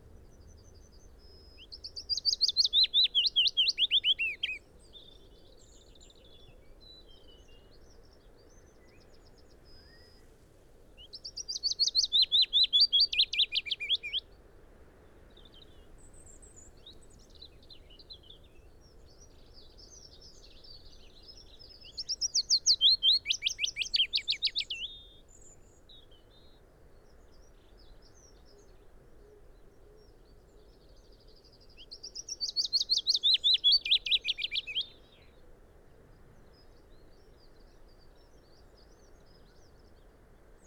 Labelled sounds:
Willow Warbler (Phylloscopus trochilus)
- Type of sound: song